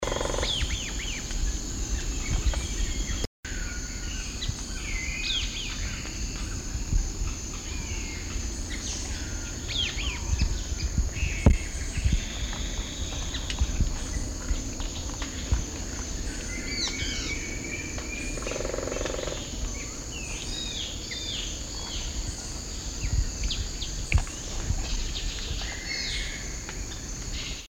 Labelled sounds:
Long-winged Antwren (Myrmotherula longipennis)
- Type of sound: calls
- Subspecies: zimmeri
- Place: Orellana: 'Maxus' road km 37 (27 km SSE Pompeya), Ecuador
- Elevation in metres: 250
- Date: 1994-10-28